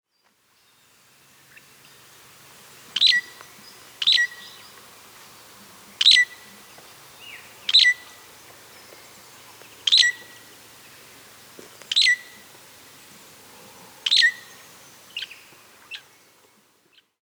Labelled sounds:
Green Rosella (Platycercus caledonicus)
- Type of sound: call
- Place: Eugenana, Devonport City Council, Tasmania, Australia
- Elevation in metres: 30
- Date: 2019-09-10 09:30